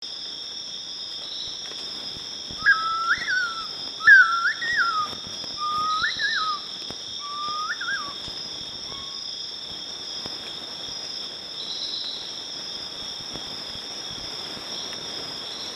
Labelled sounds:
Sri Lanka Bay Owl (Phodilus assimilis)
- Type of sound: song
- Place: Thattekad, India
- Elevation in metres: 700
- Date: 2011-11-03 05:30